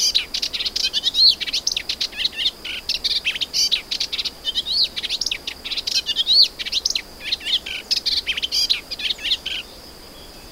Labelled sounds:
Melodious Warbler (Hippolais polyglotta)
- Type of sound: song